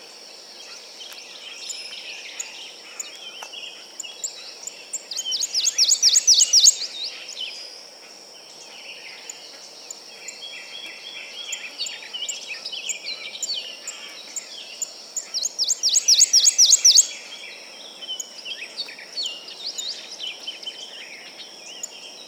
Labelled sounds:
Prothonotary Warbler (Protonotaria citrea)
- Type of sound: song